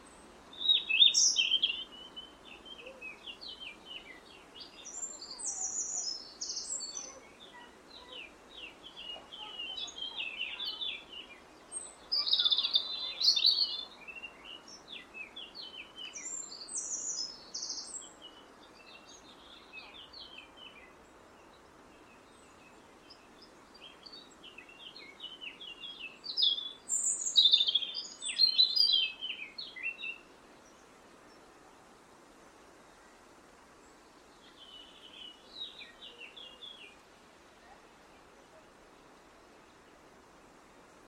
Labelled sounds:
European Robin (Erithacus rubecula)
- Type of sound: song
- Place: Estuário do Âncora, Caminha, Viana do Castelo, Portugal
- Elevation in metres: 0
- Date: 2023-06-17 12:24